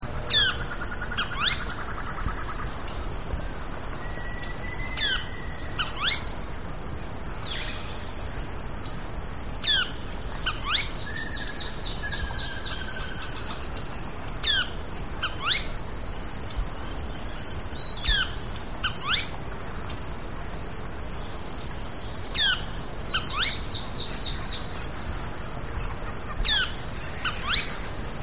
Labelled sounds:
Plain-crowned Spinetail (Synallaxis gujanensis)
- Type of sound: song
- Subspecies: inornata
- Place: Florida, Noel Kempff Mercado NP, Santa Cruz, Bolivia
- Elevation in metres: 200
- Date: 1993-04-23 8:30